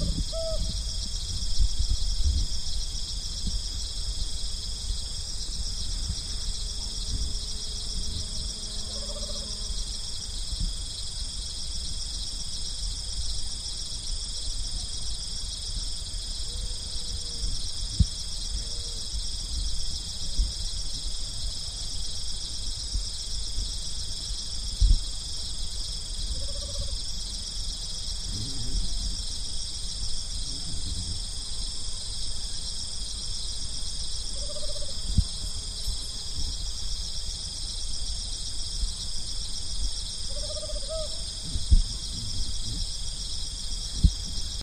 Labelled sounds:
Tropical Screech Owl (Megascops choliba)
- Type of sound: song